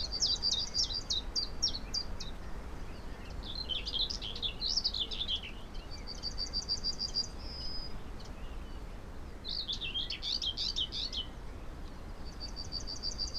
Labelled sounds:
Common Chiffchaff (Phylloscopus collybita)